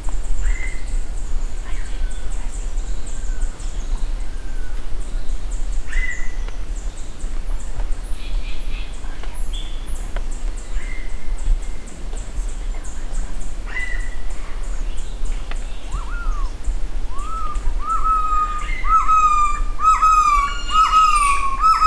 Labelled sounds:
Golden-headed Quetzal (Pharomachrus auriceps)
- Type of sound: song